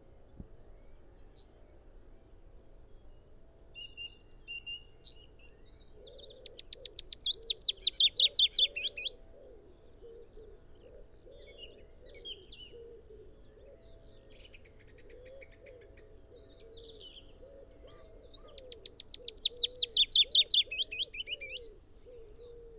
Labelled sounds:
Willow Warbler (Phylloscopus trochilus)
- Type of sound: song